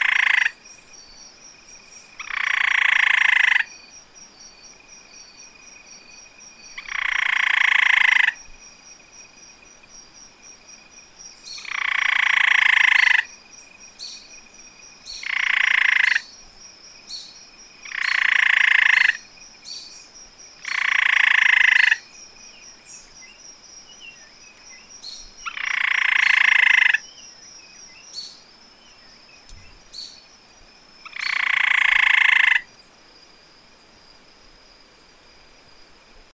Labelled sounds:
Stiles's Tapaculo (Scytalopus stilesi)
- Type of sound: song